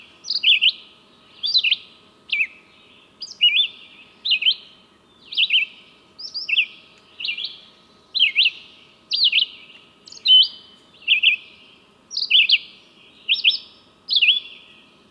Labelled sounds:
Red-eyed Vireo (Vireo olivaceus)
- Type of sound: song
- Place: Oyster River Forest, United States
- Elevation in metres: 30
- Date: 2021-07-15 07:30